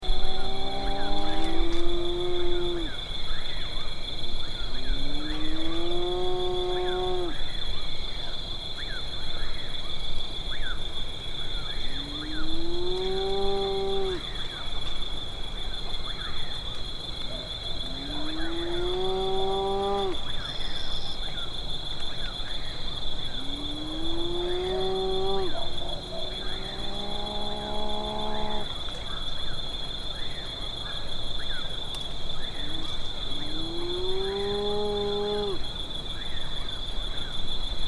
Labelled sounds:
Rufescent Tiger Heron (Tigrisoma lineatum)
- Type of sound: moan
- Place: Reserva Ecológica de Guapi Açu (REGUA), RJ, Brazil
- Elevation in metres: 30
- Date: 2014-09-11 05:05
- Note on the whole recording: Moans and groans from birds in heavy vegetation adjacent to main wetlands. Signal amplified several dB